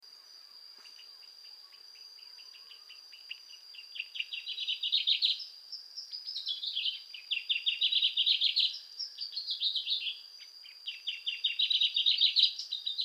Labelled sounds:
Two-banded Warbler (Myiothlypis bivittata)
- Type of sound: duet, song
- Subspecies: bivittata
- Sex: female, male
- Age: adult
- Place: Refugio Volcanes, Samaipata, Florida, Santa Cruz Department, Bolivia
- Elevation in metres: 1000
- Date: 2021-11-24 06:31
- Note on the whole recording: duet, the second bird starting with the higher tinkles; medium height in forest